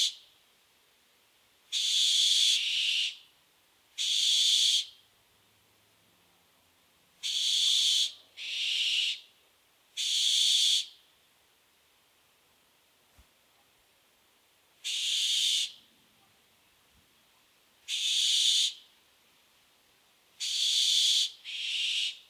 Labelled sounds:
Australian Masked Owl (Tyto novaehollandiae)
- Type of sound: call